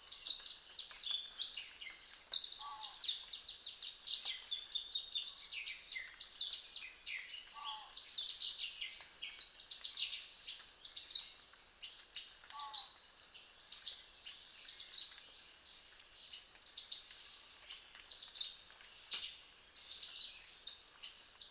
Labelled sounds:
Ochre-breasted Tanager (Chlorothraupis stolzmanni)
- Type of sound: song